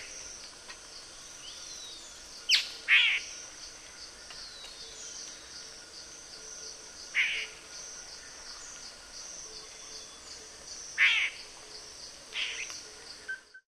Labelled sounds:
Red-billed Helmetshrike (Prionops caniceps)
- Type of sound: call